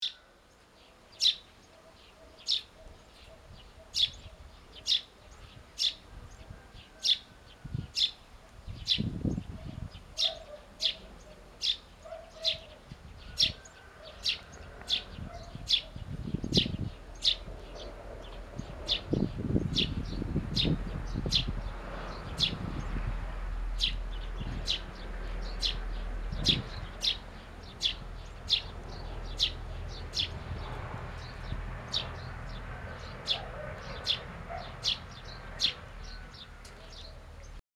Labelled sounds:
Eurasian Tree Sparrow (Passer montanus)
- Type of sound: song
- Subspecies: montanus
- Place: Toky, Pidvolochys'kyi district, Ternopil's'ka oblast, Ukraine
- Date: 2020-03-18 14:47